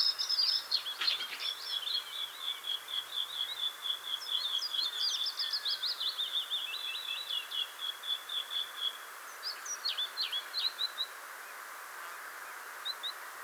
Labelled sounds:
Bluethroat (Luscinia svecica)
- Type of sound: song